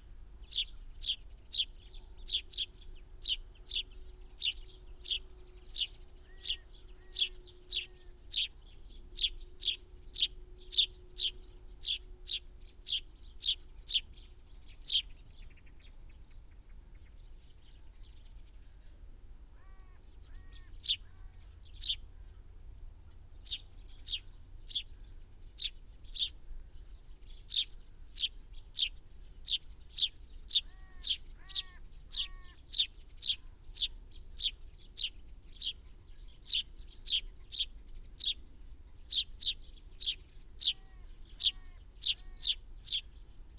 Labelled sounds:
Eurasian Tree Sparrow (Passer montanus)
- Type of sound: call